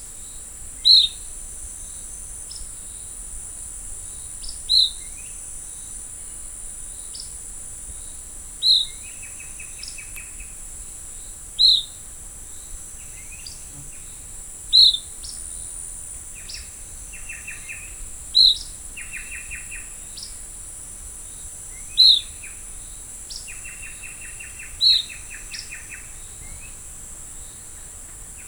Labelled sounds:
Tropical Pewee (Contopus cinereus)
- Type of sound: song